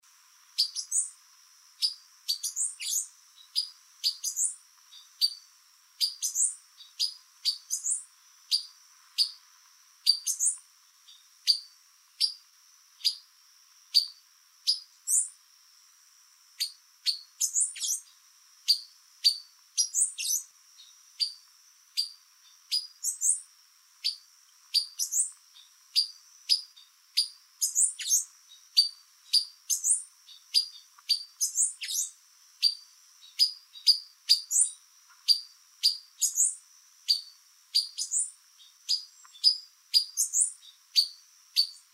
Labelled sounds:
Silver-beaked Tanager (Ramphocelus carbo)
- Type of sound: call
- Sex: female, male
- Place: Ferreira Gomes, Amapá, Brazil
- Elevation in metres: 70
- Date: 2017-06-24 09:30